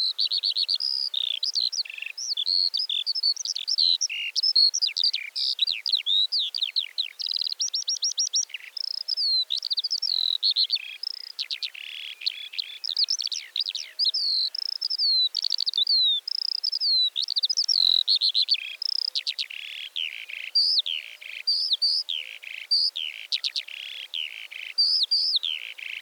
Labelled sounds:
Eurasian Skylark (Alauda arvensis)
- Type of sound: song